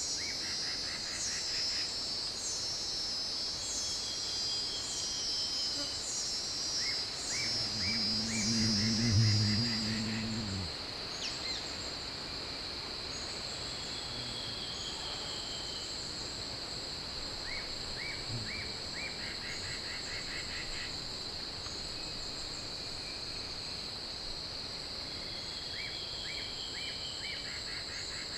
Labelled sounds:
Pearly Antshrike (Megastictus margaritatus)